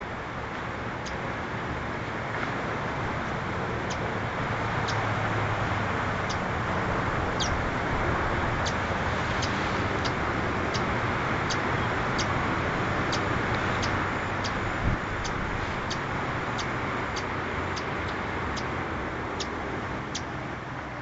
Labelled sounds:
Buffy Hummingbird (Leucippus fallax)
- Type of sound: flight call
- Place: 16 km w Barquisimeto, Venezuela
- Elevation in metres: 650
- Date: 2011-03-18
- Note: flew from agave flowers